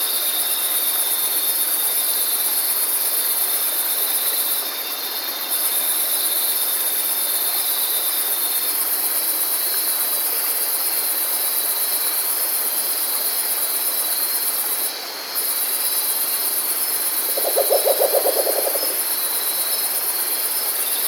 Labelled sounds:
Band-bellied Owl (Pulsatrix melanota)
- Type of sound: song